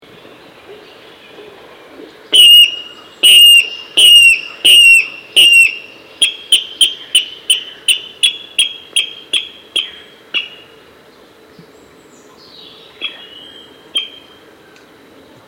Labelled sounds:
Water Rail (Rallus aquaticus)
- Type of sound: call
- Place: Stawy Milickie (Milicz ponds), Milicz, Silesia, Poland
- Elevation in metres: 200
- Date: 2008-06-20 21:10